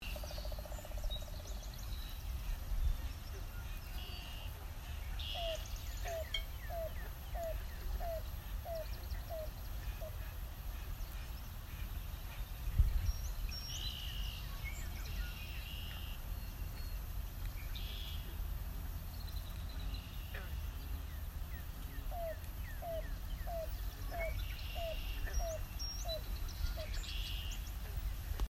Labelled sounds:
Yellow-billed Cuckoo (Coccyzus americanus)
- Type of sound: song
- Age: adult
- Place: Tillman Road Wildlife Management Area (near Clarence), Erie County, New York, United States
- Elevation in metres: 240
- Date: 2021-06-12 19:06
- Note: The bird was calling from an Eastern Cottonwood along the side of Tillman Rd